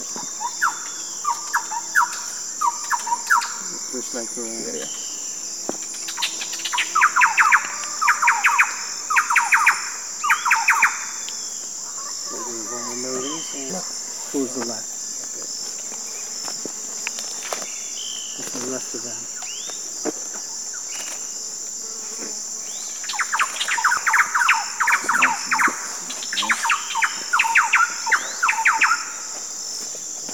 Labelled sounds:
Thrush-like Wren (Campylorhynchus turdinus)
- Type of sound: song
- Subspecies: hypostictus
- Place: Ramal do Noca, Rio Branco, Acre, Brazil
- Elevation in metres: 200
- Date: 2018-07-31 08:45